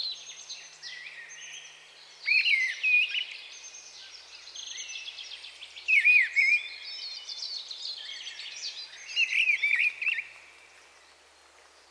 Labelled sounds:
Mistle Thrush (Turdus viscivorus)
- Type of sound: song